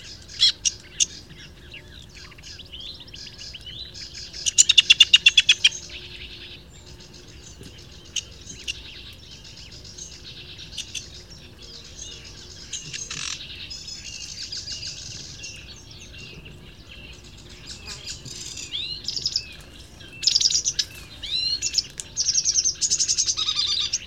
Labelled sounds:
Sedge Warbler (Acrocephalus schoenobaenus)
- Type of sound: call